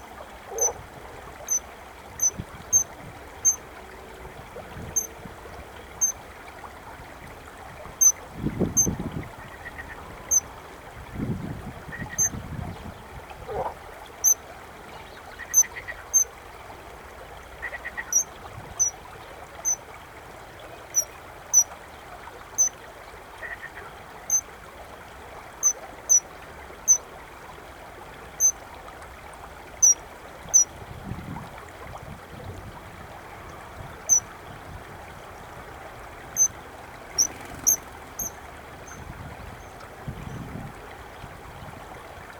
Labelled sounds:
Common Kingfisher (Alcedo atthis)
- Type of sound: call